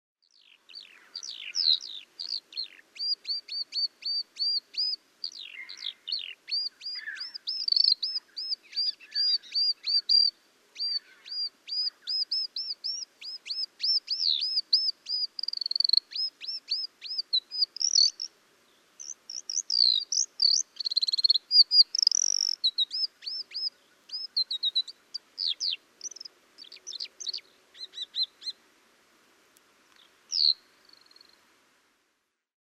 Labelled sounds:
Ground Tit (Pseudopodoces humilis)
- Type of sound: song
- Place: Alashan hills between Chaka and Dulan, Qinghai, China
- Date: 2019-07-08 17:30